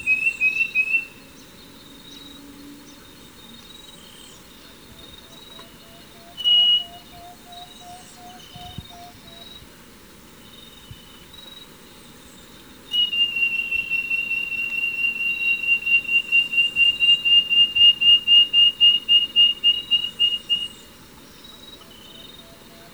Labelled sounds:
Wing-banded Wren (Microcerculus bambla)
- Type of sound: song